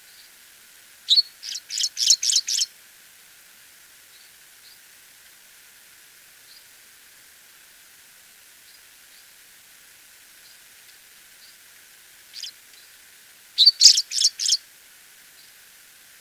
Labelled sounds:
Scarlet-tufted Sunbird (Nectarinia johnstoni)
- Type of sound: song
- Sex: male
- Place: TANZANIA: Njombe Region; Makete District, Mpanga-Kipengere Game Reserve, Tanzania
- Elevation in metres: 2600
- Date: 2016-09-28 17:30